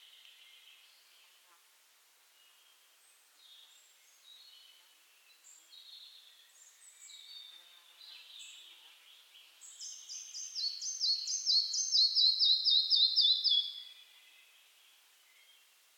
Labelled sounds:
Red-breasted Flycatcher (Ficedula parva)
- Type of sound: song